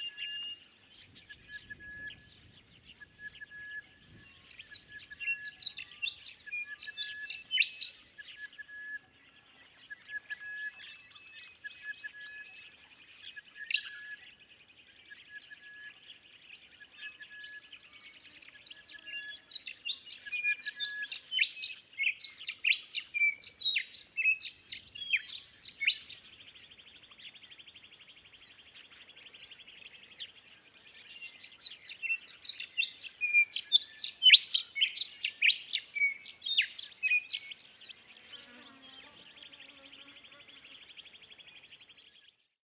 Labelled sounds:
Rufous Songlark (Cincloramphus mathewsi)
- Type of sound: song